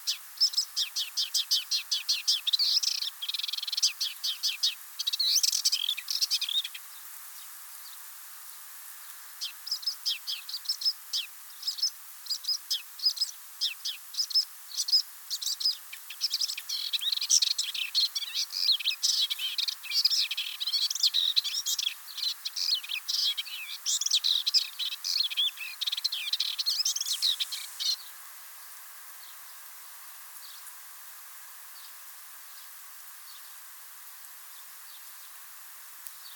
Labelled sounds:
Melodious Warbler (Hippolais polyglotta)